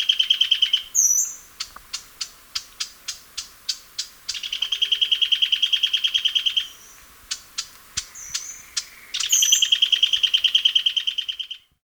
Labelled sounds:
Trilling Gnatwren (Ramphocaenus melanurus)
- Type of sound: song